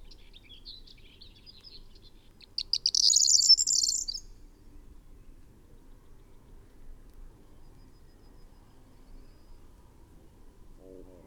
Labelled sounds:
Corn Bunting (Emberiza calandra)
- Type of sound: song